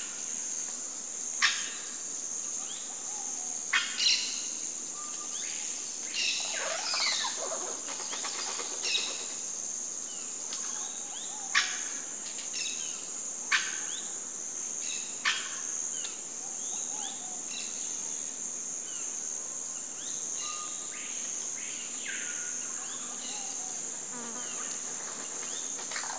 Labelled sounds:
Crested Oropendola (Psarocolius decumanus)